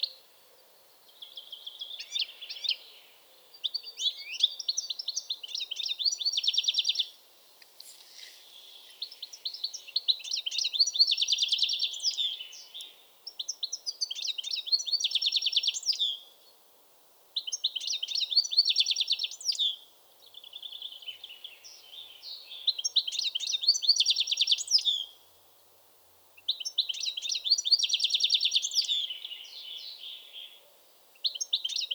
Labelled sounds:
European Goldfinch (Carduelis carduelis)
- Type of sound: song